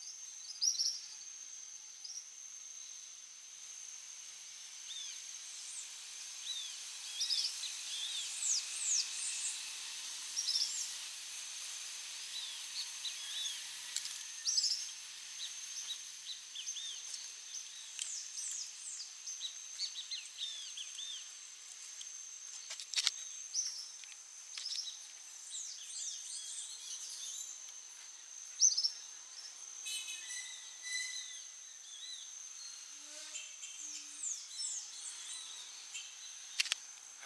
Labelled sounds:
Bananaquit (Coereba flaveola)
- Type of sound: song